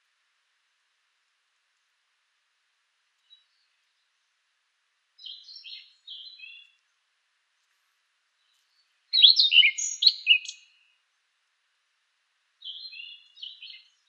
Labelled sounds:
Orange-billed Nightingale-Thrush (Catharus aurantiirostris)
- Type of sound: song